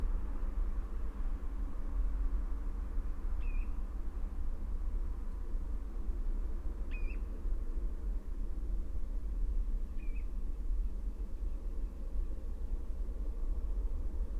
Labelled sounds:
Common Ringed Plover (Charadrius hiaticula)
- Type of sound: nocturnal flight call
- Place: Great Britain, North Yorkshire, England, United Kingdom
- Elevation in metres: 30
- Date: 2020-09-17 01:00